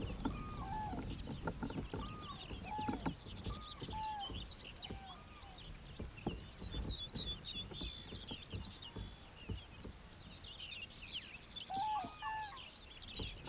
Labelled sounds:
Ortolan Bunting (Emberiza hortulana)
- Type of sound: song